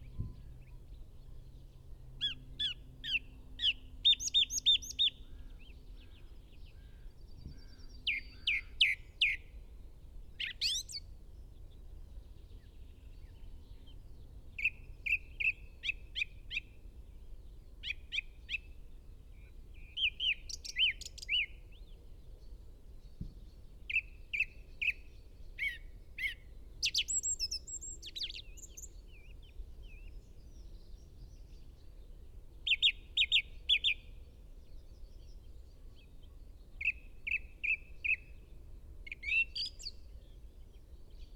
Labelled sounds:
Song Thrush (Turdus philomelos)
- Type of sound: song